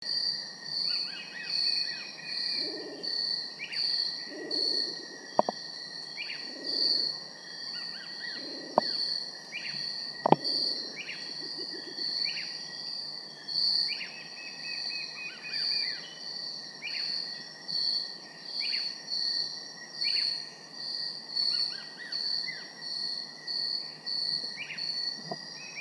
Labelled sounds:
Tawny-browed Owl (Pulsatrix koeniswaldiana)
- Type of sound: call, song
- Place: Sucupira - Santa Cruz Cabrália, Bahia, Brazil
- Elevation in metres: 80
- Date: 2013-10-18 07:00